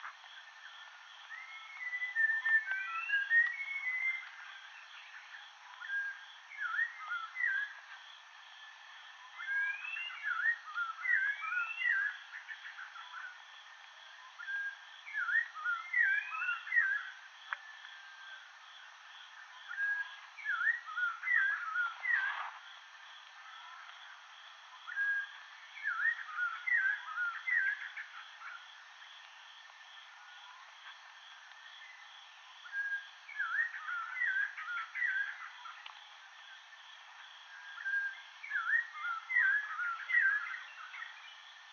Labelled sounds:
Red-capped Robin-Chat (Cossypha natalensis)
- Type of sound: song
- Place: Mainaro, Kibale National Park, Kamwenge, Western Region, Uganda
- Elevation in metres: 1200
- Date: 2013-03-18 07:30